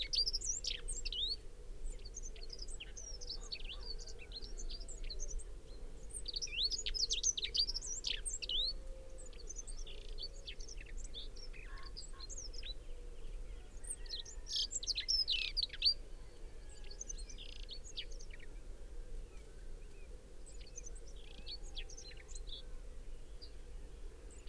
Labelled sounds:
Dunnock (Prunella modularis)
- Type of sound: call
- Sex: male
- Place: Ryedale District (near Helperthorpe), North Yorkshire, England, United Kingdom
- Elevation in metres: 80
- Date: 2012-03-04 06:27
- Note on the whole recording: Dunnock soundscape ... not filtered ... parabolic ... two birds calling